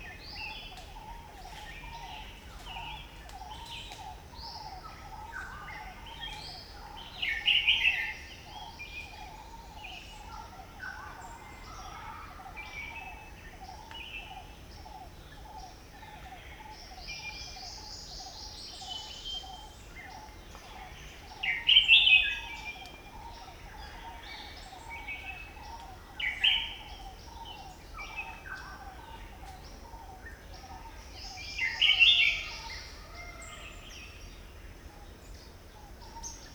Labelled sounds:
Red-whiskered Bulbul (Pycnonotus jocosus)
- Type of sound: song